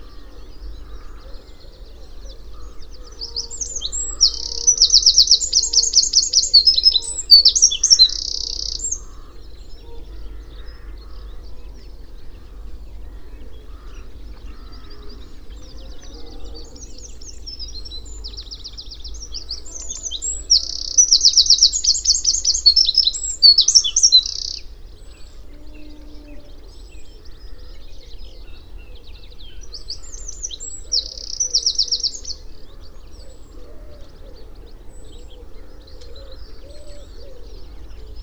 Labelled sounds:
Eurasian Wren (Troglodytes troglodytes)